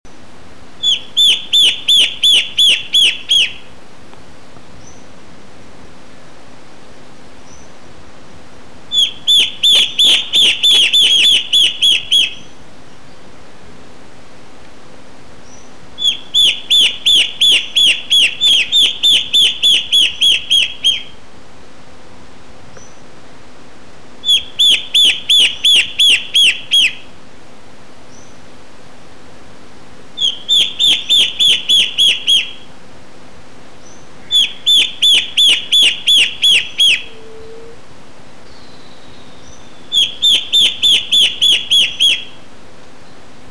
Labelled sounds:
Slender Antbird (Rhopornis ardesiacus)
- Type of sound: song
- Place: Boa Nova, BA - dry forest, Brazil
- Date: 2008-02-12 07:12